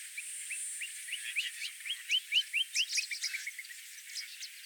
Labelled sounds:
Banded Parisoma (Curruca boehmi)
- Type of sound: song
- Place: Ngorongoro, Arusha Region, Tanzania
- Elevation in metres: 1600
- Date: 2018-06-12 12:30
- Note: In the bush, not far from a couple of dozing Lions in the shade